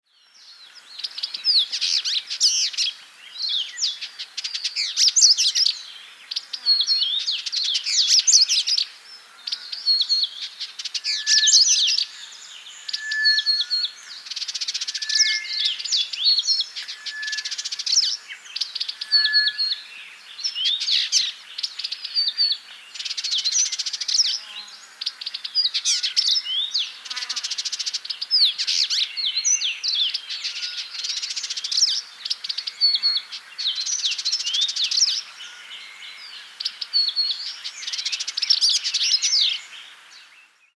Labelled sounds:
Dusky Indigobird (Vidua funerea)
- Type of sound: song
- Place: Lake Kashiba Area, Mpongwe, Copperbelt Province, Zambia
- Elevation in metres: 1200
- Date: 2020-02-23